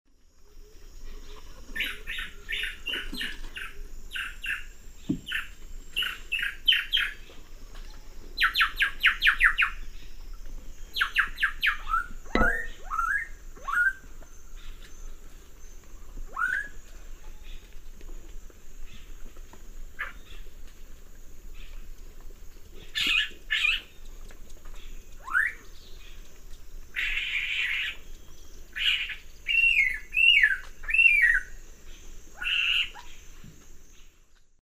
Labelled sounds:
Black-capped Donacobius (Donacobius atricapilla)
- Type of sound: alarm call, alarm calls
- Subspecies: nigrodorsalis
- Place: Orellana: Laguna Añangu ('Napo Wildlife Center'), s-bank Río Napo, Ecuador
- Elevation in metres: 225